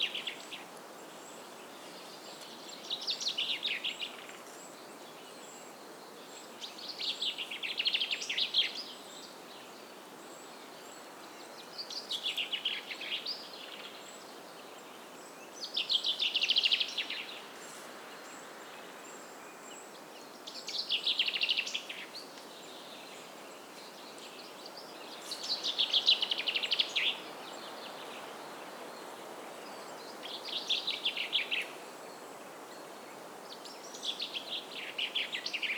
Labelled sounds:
Common Chaffinch (Fringilla coelebs)
- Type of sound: song